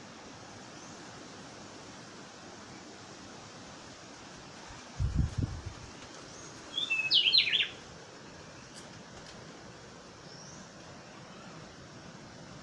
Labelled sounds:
Rufous-breasted Wren (Pheugopedius rutilus)
- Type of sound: song